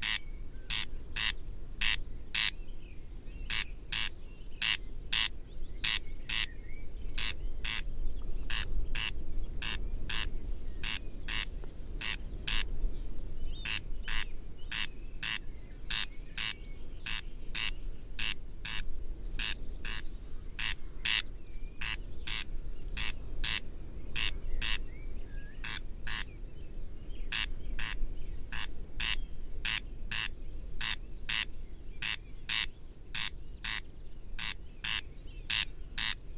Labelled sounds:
Corn Crake (Crex crex)
- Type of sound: song